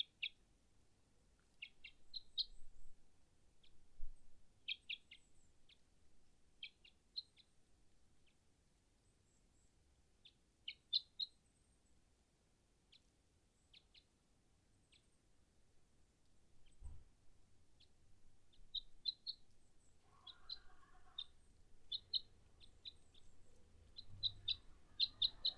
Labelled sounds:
Red Crossbill (Loxia curvirostra)